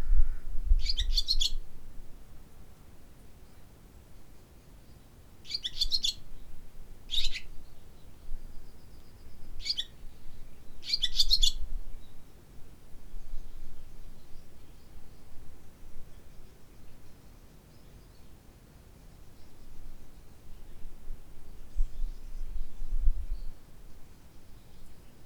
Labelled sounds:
Barn Swallow (Hirundo rustica)
- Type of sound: call